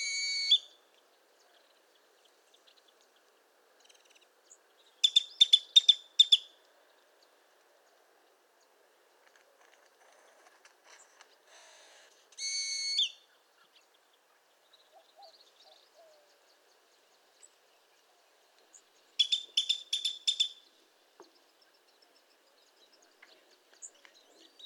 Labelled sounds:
Great-tailed Grackle (Quiscalus mexicanus)
- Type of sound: song